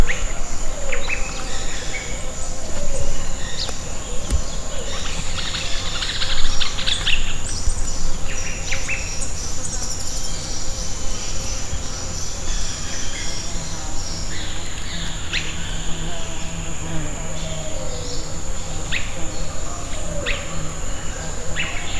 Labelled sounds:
Streaked Flycatcher (Myiodynastes maculatus)
- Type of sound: song
- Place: Isla Riberalta, Beni, BO, Bolivia
- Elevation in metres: 150
- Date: 2005-11-14 08:00
- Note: track T442. Habitat: A few mid-stature trees in tall Cecropia woodland. Weather: Clear, humid. Perch height: 15m. Distance to observer: 15m. Id-ed by: Sight. Sex of main vocalizer: ?. Number vocalizing: 1